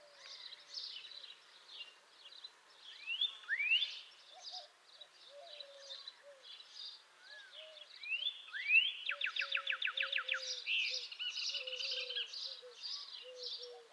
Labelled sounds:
Pyrrhuloxia (Cardinalis sinuatus)
- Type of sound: song